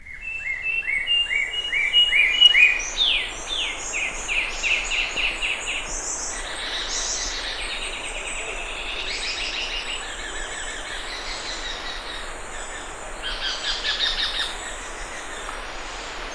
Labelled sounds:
Carmiol's Tanager (Chlorothraupis carmioli)
- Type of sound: song
- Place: Nusagandi NP 600 -, Panama
- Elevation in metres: 1700
- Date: 1995-04-16